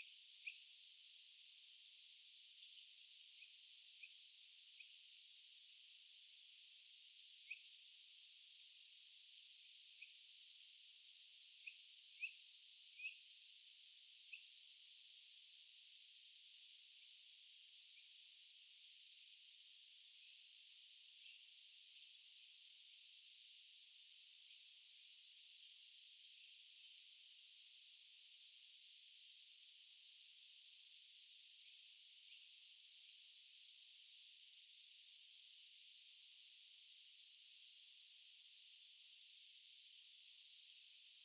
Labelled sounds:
European Robin (Erithacus rubecula)
- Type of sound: call